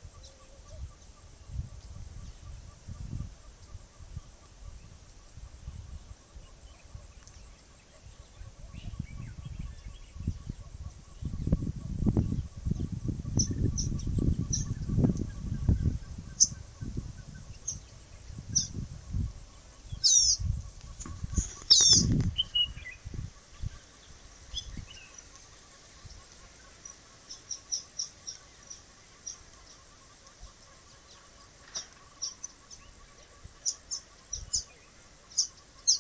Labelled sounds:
Black-rumped Waxbill (Estrilda troglodytes)